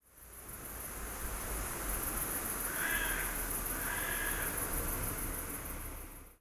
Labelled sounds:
Carrion Crow (Corvus corone)
- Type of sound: call, nocturnal flight call
- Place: Isle of Wight (near Ventnor), Isle of Wight, England, United Kingdom
- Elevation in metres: 60
- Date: 2021-08-26 00:05